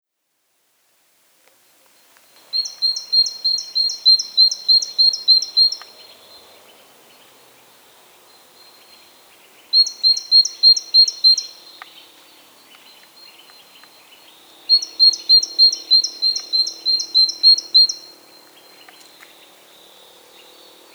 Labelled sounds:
Great Tit (Parus major)
- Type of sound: song
- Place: Naturpark Stromberg-Heuchelberg, Baden-Württemberg, Germany
- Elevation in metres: 380
- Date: 2015-02-14
- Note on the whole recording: Perched on top of oak tree. Afternoon in dediduous forest. Snow